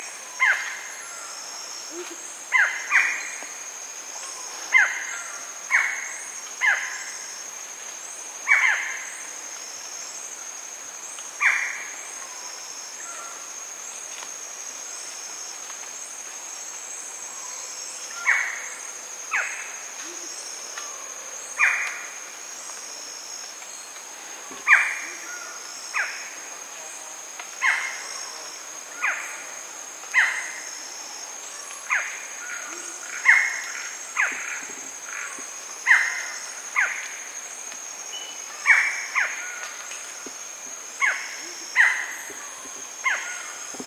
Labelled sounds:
Barred Forest Falcon (Micrastur ruficollis)
- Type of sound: song
- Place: Kourou, piste de la Montagne Plomb, French Guiana
- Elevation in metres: 10
- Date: 2018-10-14 06:00
- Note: Duo at dawn. With Gilvicollis